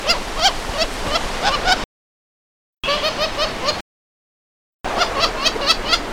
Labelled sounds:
Wattled Jacana (Jacana jacana)
- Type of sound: call
- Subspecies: hypomelaena
- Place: El Rincón, Santa Maria, Provincia de Herrera, Panama
- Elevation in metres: 5
- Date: 2015-07-24 10:00